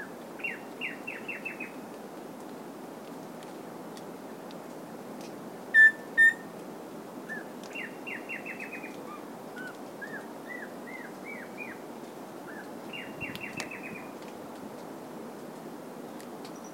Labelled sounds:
Rufous-breasted Antthrush (Formicarius rufipectus)
- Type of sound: song